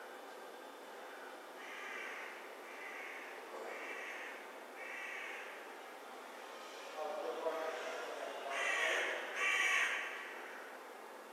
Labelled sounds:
Hooded Crow (Corvus cornix)
- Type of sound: call, flight call
- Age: adult
- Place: Berlin-Neukölln, Germany
- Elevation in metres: 40
- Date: 2022-08-25 05:49
- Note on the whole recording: Wake-up communication of a Hooded crow (Corvus cornix) clan, early in the morning. Urban backyard with bushes and small trees. Tascam Portacapture X8, built-in microphones in XY configuration. Original recorded with 32 bit / 96 kHz. Normalized. HPF (400 Hz / 24 dB) and LPF (14 kHz / 48 dB) applied